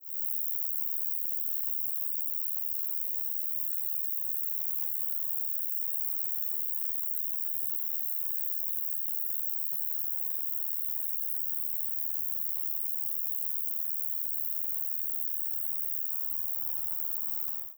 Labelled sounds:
Roesel’s Bush-cricket (Roeseliana roeselii)
- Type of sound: calling song
- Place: Arrondissement d'Albi (near Cordes-sur-Ciel), Tarn, Occitanie, France
- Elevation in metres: 180
- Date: 2023-07-22 11:00
- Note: High-pass filtered. f3 + em258 module + vxlr pro